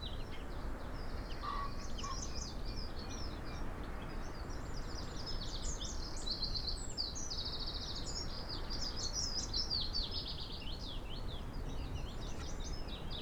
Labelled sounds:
Willow Warbler (Phylloscopus trochilus)
- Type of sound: song